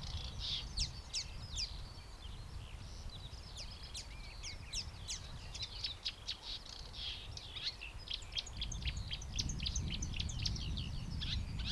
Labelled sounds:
Marsh Warbler (Acrocephalus palustris)
- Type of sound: song